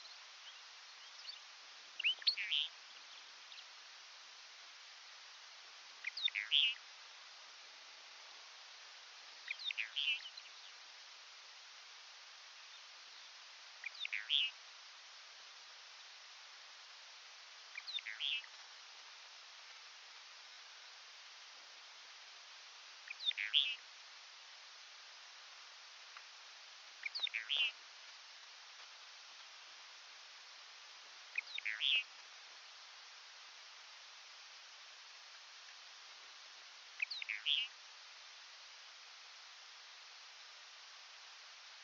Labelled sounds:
Rudd's Lark (Heteromirafra ruddi)